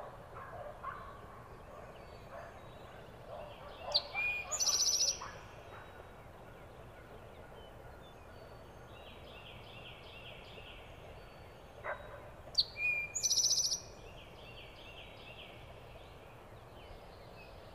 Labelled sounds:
Eastern Towhee (Pipilo erythrophthalmus)